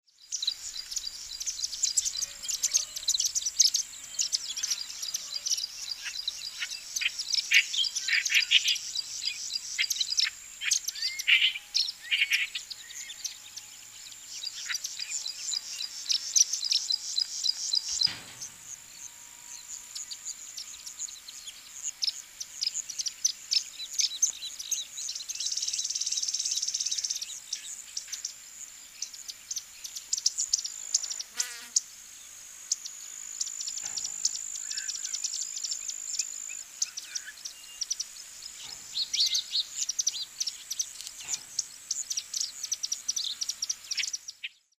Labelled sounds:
Indian Silverbill (Euodice malabarica)
- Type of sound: call
- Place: Rubish dump Quriyat, Oman
- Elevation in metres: 50
- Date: 2012-12-18 08:50